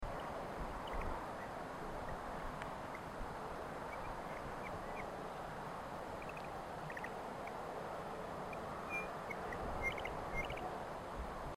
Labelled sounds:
Tawny-crowned Honeyeater (Gliciphila melanops)
- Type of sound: call
- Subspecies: melanops
- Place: Anglesea, Surf Coast Shire, Victoria, Australia
- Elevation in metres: 40
- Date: 2017-07-08 12:00
- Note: A bird calling from heath next to the coastal walk